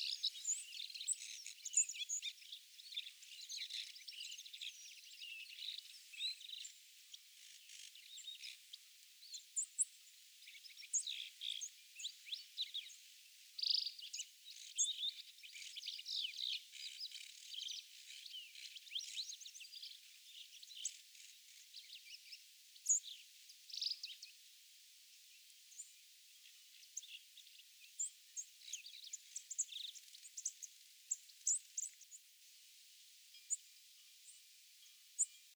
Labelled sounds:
Chipping Sparrow (Spizella passerina)
- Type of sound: call